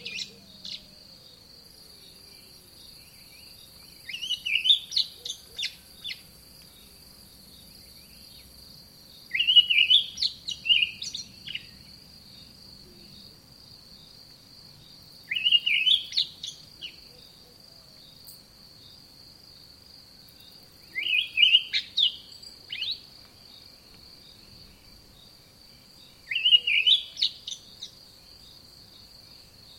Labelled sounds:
Olive Thrush (Turdus olivaceus)
- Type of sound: song